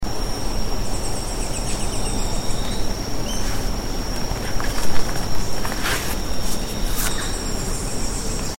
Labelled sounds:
Green-tailed Goldenthroat (Polytmus theresiae)
- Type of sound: call
- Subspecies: theresiae
- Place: Paragominas, PA, Brazil, Bacia 423
- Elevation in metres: 423
- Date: 2010-10-21 06:25